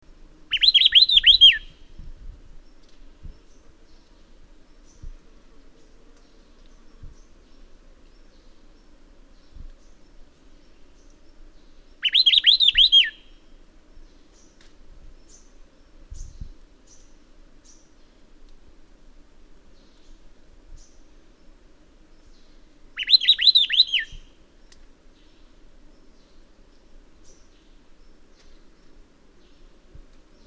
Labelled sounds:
Chin Hills Wren-Babbler (Spelaeornis oatesi)
- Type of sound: song
- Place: Murlen National Park, Mizoram, India
- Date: 2006-03-02